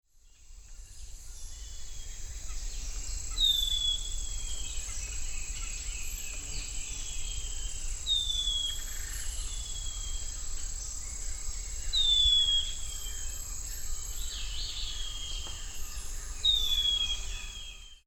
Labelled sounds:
Collared Gnatwren (Microbates collaris)
- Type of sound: song?
- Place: Explornapo lodge, Loreto, Peru
- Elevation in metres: 200
- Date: 2008-09-24 07:00